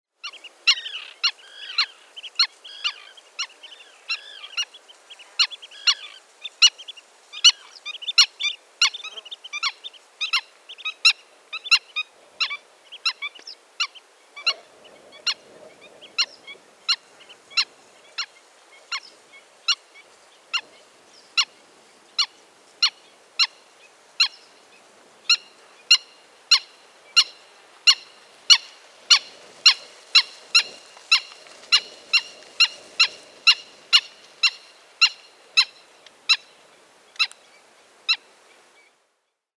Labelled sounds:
Black-winged Stilt (Himantopus himantopus)
- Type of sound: call
- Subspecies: himantopus
- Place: Zhelturanga, Taukum Desert, Kazakhstan
- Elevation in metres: 360
- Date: 2013-07-21 12:00